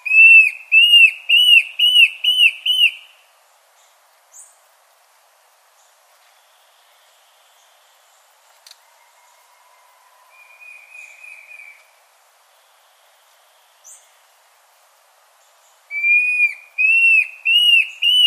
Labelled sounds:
Tufted Antshrike (Mackenziaena severa)
- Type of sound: song